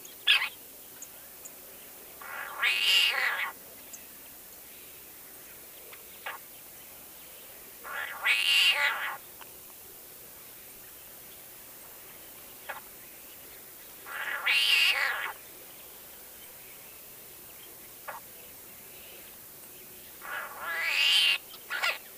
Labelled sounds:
Tricolored Blackbird (Agelaius tricolor)
- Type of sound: song